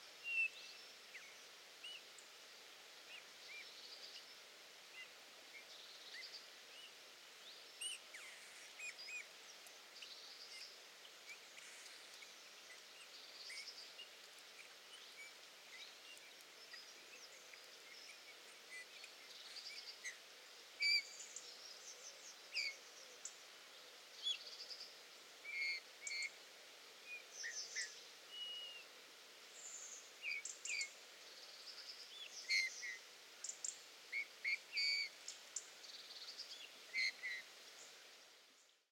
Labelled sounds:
Eurasian Bullfinch (Pyrrhula pyrrhula)
- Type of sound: song